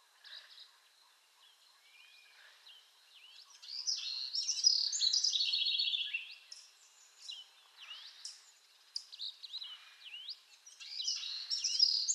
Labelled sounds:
House Wren (Troglodytes aedon)
- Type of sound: song